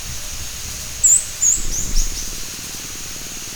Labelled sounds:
Needle-billed Hermit (Phaethornis philippii)
- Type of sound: song
- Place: CICRA, PE, Peru
- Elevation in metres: 350
- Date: 2007-10-08 07:45
- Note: track T1399. Habitat: Carrizo/Terra firme. Weather: Cloudy, cool. Perch height: 1m. Distance to observer: 10m. Id-ed by: Voice. Sex of main vocalizer: ?. Number vocalizing: 1